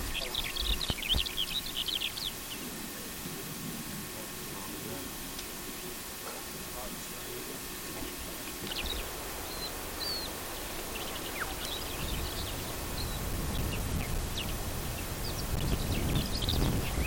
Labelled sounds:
Asian Short-toed Lark (Alaudala cheleensis)
- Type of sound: song
- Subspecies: kukunoorensis
- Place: Haixi, Qinghai, China
- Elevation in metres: 3300
- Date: 2014-07-05 10:30